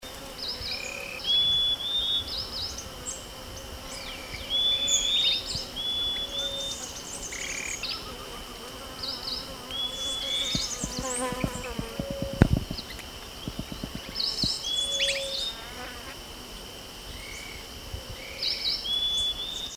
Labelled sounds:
Purple-throated Euphonia (Euphonia chlorotica)
- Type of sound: song
- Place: Puerto Lopez, Meta, Colombia
- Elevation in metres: 170
- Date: 2013-03-05 09:00